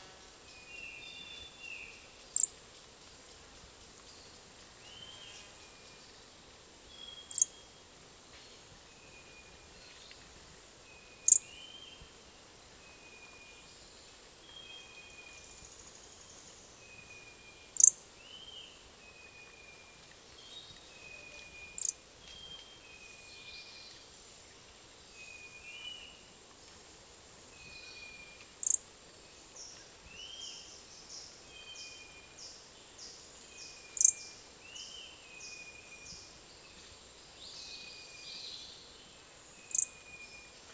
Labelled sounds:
Yellow-tufted Dacnis (Dacnis egregia)
- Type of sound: call